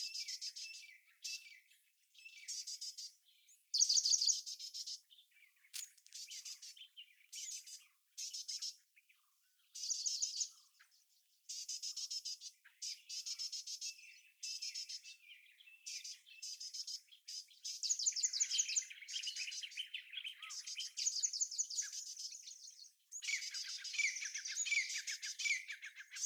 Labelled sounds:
Hume's Whitethroat (Curruca althaea)
- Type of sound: call